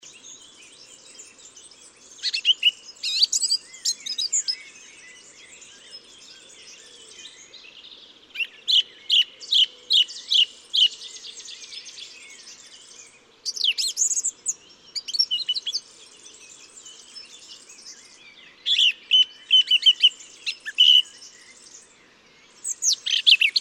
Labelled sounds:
Song Thrush (Turdus philomelos)
- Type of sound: song
- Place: El Baix Llobregat (near Abrera), Barcelona, Catalunya, Spain
- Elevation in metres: 90
- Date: 2019-05-18 09:00
- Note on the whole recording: Perched on a poplar